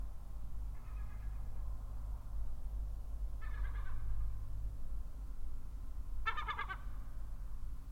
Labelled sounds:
European Herring Gull (Larus argentatus)
- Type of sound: nocturnal flight call
- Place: Great Britain, North Yorkshire, England, United Kingdom
- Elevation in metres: 30
- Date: 2021-05-25 03:00